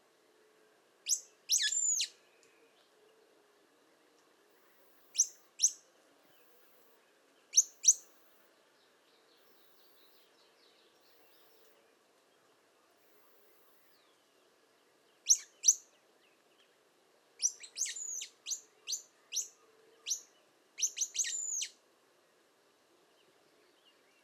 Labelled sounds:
Sulphur-bellied Flycatcher (Myiodynastes luteiventris)
- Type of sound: call